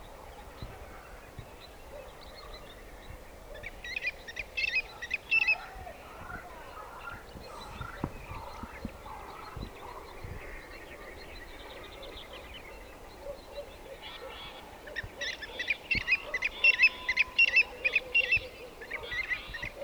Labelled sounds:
Orange River Francolin (Scleroptila gutturalis)
- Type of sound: call